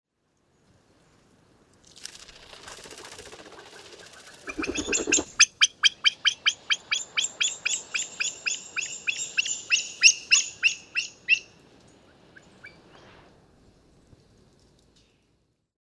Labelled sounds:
Himalayan Monal (Lophophorus impejanus)
- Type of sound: call
- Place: NH 107A, Chamoli IN-Uttarakhand (30.4804, 79.2012), Uttarakhand, India
- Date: 2019-07-14 6:46